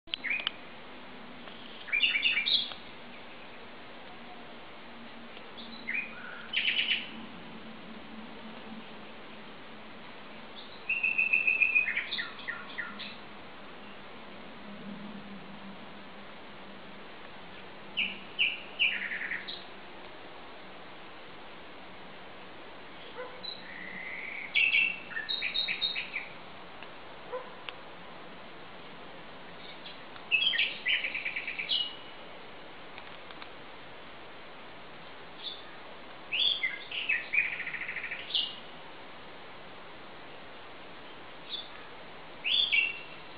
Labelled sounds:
Common Nightingale (Luscinia megarhynchos)
- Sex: male
- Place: Arcisate, Varese, Lombardy, Italy
- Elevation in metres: 380
- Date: 2010-05-12 00:00